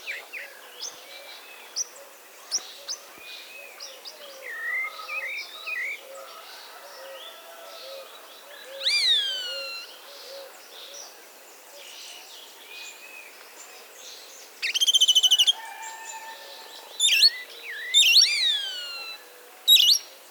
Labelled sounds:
Cinereous Becard (Pachyramphus rufus)